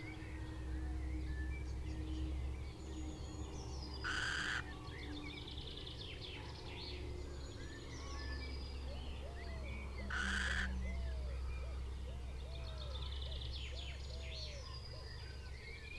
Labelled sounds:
Little Owl (Athene noctua)
- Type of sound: call